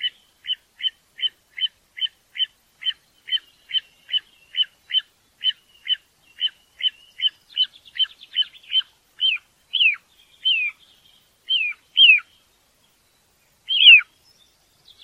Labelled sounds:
Little Ringed Plover (Charadrius dubius)